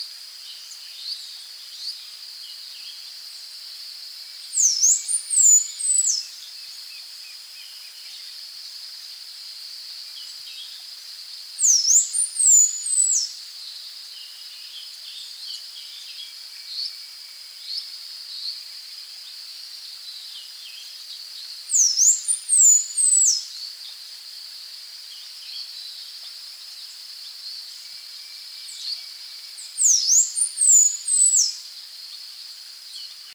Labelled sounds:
Half-collared Sparrow (Arremon semitorquatus)
- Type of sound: song